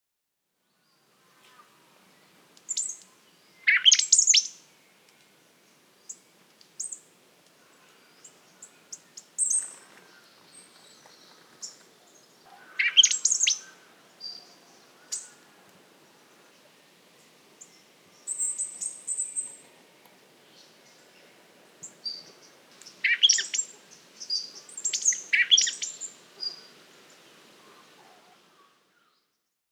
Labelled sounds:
Western Thornbill (Acanthiza inornata)
- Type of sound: song
- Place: Congelin Dam, Dryandra Woodland, Western Australia, Australia
- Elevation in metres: 280
- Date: 2017-07-25 07:30